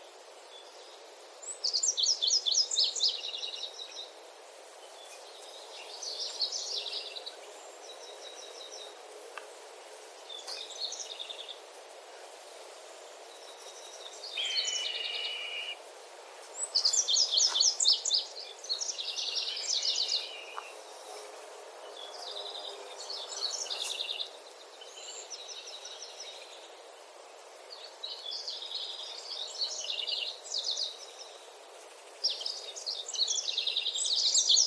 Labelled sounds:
Indigo Bunting (Passerina cyanea)
- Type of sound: song
- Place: Yolo Bypass Wildlife Area, Yolo County, California, United States
- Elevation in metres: 10
- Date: 2020-06-12 07:00